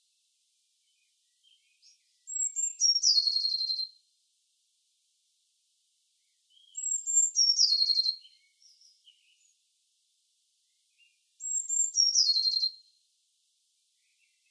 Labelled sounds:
Eurasian Blue Tit (Cyanistes caeruleus)
- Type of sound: song